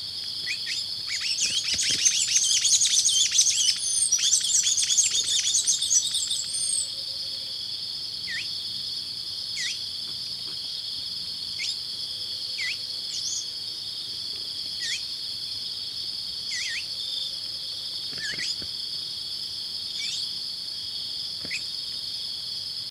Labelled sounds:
Blue-grey Tanager (Thraupis episcopus)